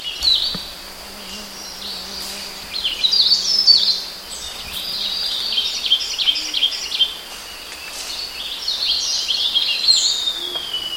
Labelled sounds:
Lompobattang Leaf Warbler (Phylloscopus sarasinorum)
- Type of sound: song
- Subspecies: nesophilus
- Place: Lore Lindu National Park, Sulawesi, Indonesia
- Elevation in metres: 1900
- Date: 2013-09-28 09:00